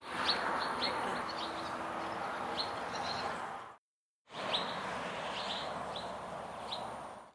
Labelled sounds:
Cave Swallow (Petrochelidon fulva)
- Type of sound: call, flight call
- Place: Homestead, Miami-Dade County, Florida, United States
- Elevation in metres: 0
- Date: 2019-02-22 11:30